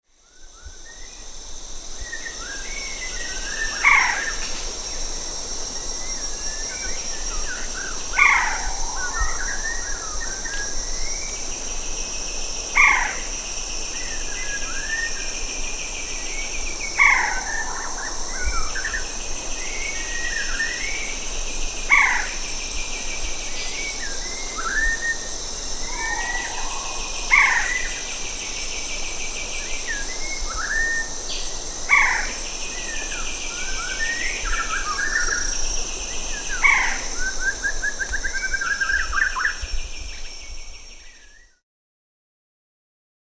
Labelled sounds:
Bornean Banded Pitta (Hydrornis schwaneri)
- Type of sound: call
- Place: Danum Valley, Sabah, Borneo, Malaysia
- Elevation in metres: 300